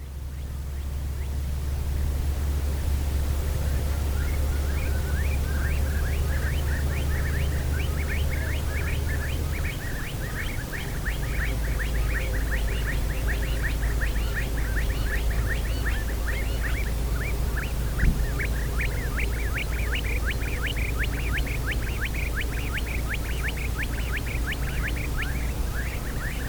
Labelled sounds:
Stone Partridge (Ptilopachus petrosus)
- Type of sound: song
- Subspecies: petrosus
- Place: Sambisogo, Koudougou, Centre-Ouest, Burkina Faso
- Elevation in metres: 300
- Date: 2013-03-20 18:30
- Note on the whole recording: Several birds calling at dusk (almost dark) from rocky slope in light woodland